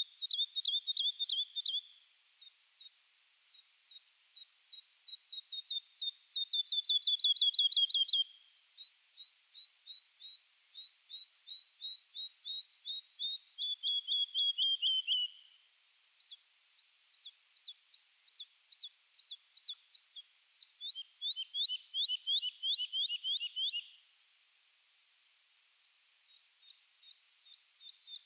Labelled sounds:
Woodlark (Lullula arborea)